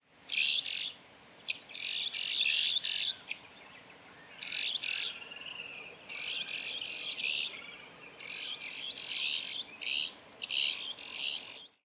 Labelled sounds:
Broad-billed Sandpiper (Calidris falcinellus)
- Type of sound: song
- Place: Övre Soppero, Kiruna Municipality, Norrbottens län, Sweden
- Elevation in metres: 380
- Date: 2021-06-01 23:00